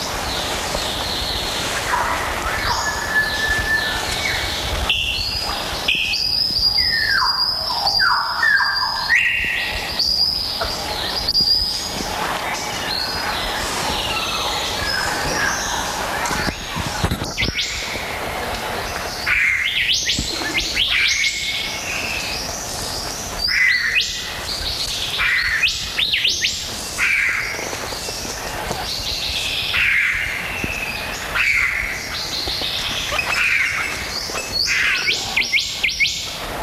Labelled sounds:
Albert's Lyrebird (Menura alberti)
- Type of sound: song